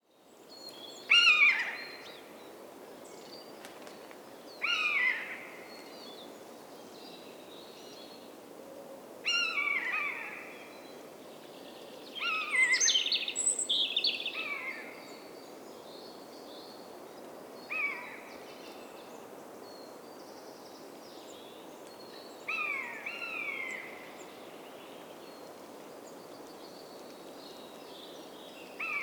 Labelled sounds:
Common Buzzard (Buteo buteo)
- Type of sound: flight call
- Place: Gmina Wyry (near Wyry), Powiat mikołowski, Śląskie, Poland
- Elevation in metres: 260
- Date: 2021-04-22 18:00
- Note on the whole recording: Pair of birds. Coniferous forest, ME 66, Tascam DR-100 MK III